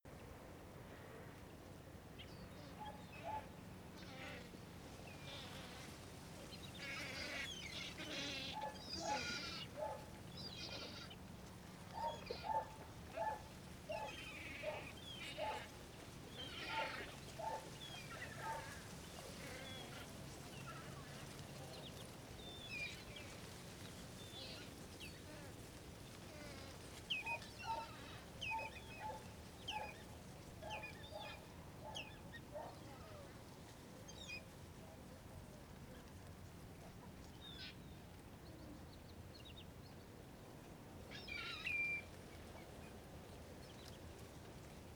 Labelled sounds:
Caspian Gull (Larus cachinnans)
- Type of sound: call
- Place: Gmina Rydzyna (near Dąbcze), leszczyński, Wielkopolskie, Poland
- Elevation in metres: 90
- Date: 2020-08-14 17:45
- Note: Small artificial water reservoir (ca. 40 ha). Flock of at least 20 birds (adults and immature) fighting for the dead fish. Recorder: Zoom H1N